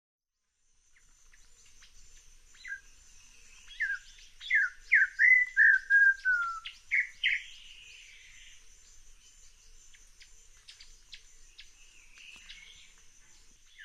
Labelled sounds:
Grey-headed Bristlebill (Bleda canicapillus)
- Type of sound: song
- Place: Abrafo Forest, Ghana
- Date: 2022-03-24 06:00